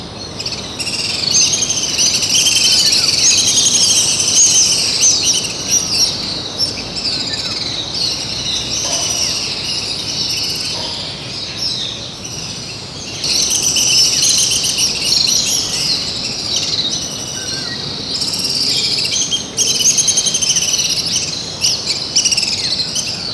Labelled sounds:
House Swift (Apus nipalensis)
- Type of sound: flight call
- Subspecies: subfurcatus
- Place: Kinta District (near Ipoh), Negeri Perak, Malaysia
- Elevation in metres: 40
- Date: 2019-05-12 08:00
- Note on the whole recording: I observed ~ 100 House Swift nesting under an overhead bridge/road in the city early in the morning. The adults were actively feeding juveniles and were very vocally active around nests with thrills and screams. The thrills are a done communally with many birds singing out together, gathering into a crescendo and down again. When 30-50 birds do it together it can be quite loud under a large bridge. A composite recording made from 2 different recordings is here. I am not able to clean the background sounds (cars, occasional Starlings and dogs) as calls are made almost continually by some birds. The sonogram show wonderful these calls are – very high frequency and stacked in uniform layers of 3-4khz, spaced very regularly, packing 13-16 calls in a second. The rising and falling nature of the group calls is created by more bird joining and then withdrawing as a peak is reached